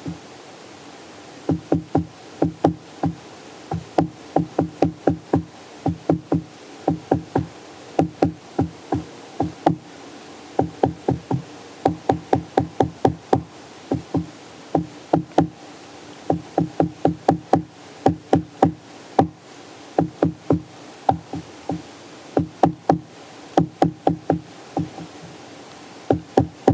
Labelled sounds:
Black Woodpecker (Dryocopus martius)
- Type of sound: drumming